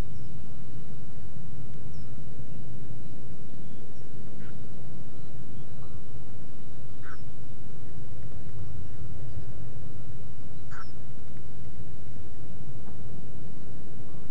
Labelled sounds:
Little Egret (Egretta garzetta)
- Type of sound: nocturnal flight call